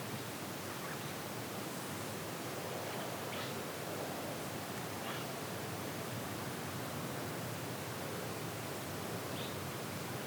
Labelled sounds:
Eurasian Jay (Garrulus glandarius)
- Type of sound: call